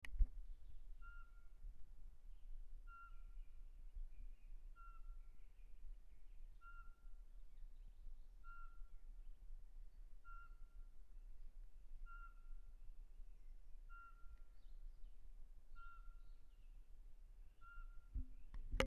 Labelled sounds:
Eurasian Pygmy Owl (Glaucidium passerinum)
- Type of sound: song
- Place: Kriens, Luzern, Luzern, Switzerland
- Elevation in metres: 1370
- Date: 2019-03-24 07:00
- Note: mountain forest (Picea abies, Pinus sylvestris)